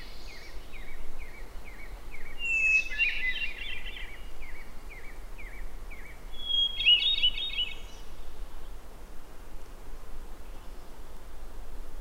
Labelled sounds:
Hermit Thrush (Catharus guttatus)
- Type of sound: song